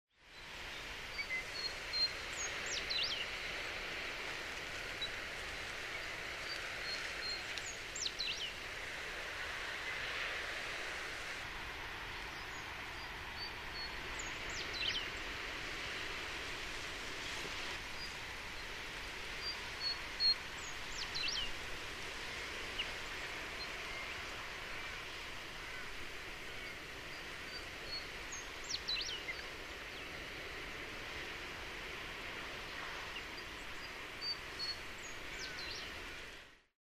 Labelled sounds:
Rufous Bristlebird (Dasyornis broadbenti)
- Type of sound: song
- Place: Point Addis, Victoria, Australia
- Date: 2023-10-13 08:00